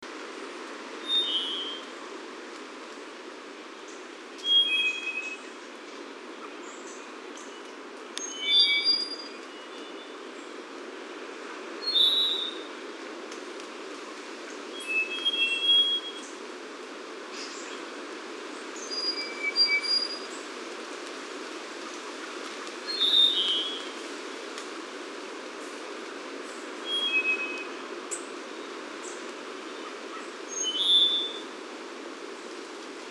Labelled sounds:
Black-faced Solitaire (Myadestes melanops)
- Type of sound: song
- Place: Guanacaste, Costa Rica
- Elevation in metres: 1600
- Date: 1997-12-04